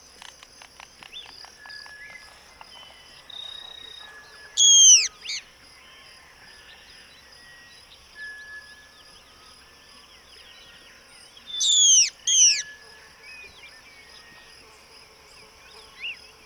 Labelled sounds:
Plain-crested Elaenia (Elaenia cristata)
- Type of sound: call